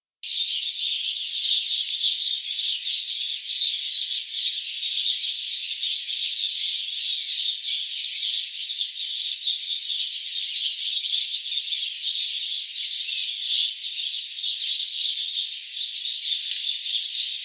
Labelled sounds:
House Sparrow (Passer domesticus)
- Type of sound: call
- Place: COMINES-WARNETON, Comines, Jardin, HAINAUT, WALLONIE., Belgium
- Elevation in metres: 20
- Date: 2021-03-29 00:00